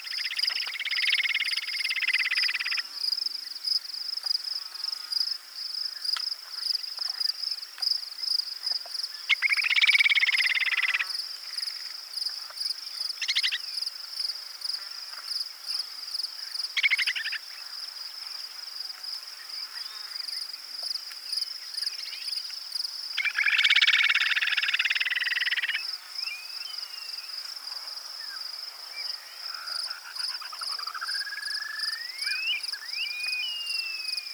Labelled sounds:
Upland Sandpiper (Bartramia longicauda)